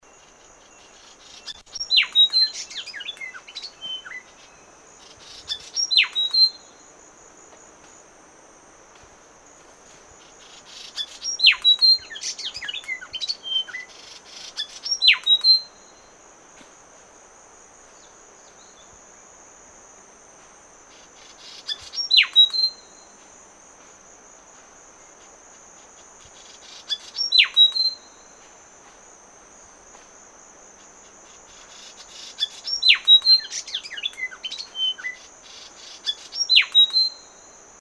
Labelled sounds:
White-bellied Thicket Fantail (Rhipidura leucothorax)
- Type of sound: song
- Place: Dablin Creek road, Tabubil, Western Province, Papua New Guinea
- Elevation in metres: 900
- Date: 2009-08-11 11:00